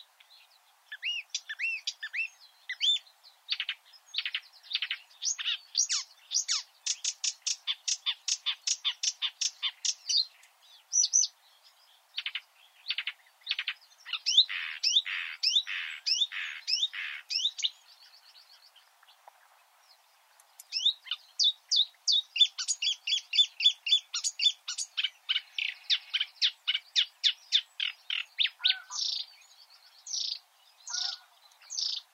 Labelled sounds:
Marsh Warbler (Acrocephalus palustris)
- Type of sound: song